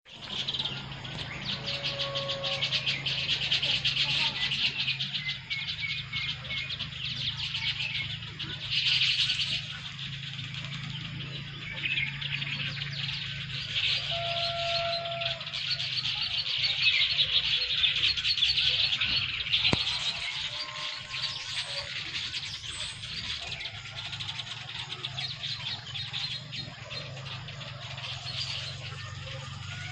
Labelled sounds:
Village Weaver (Ploceus cucullatus)
- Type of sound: song
- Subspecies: nigriceps
- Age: adult
- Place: Mandegee farm, oloitoktok, Kenya
- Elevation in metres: 1500
- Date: 2020-11-04 17:50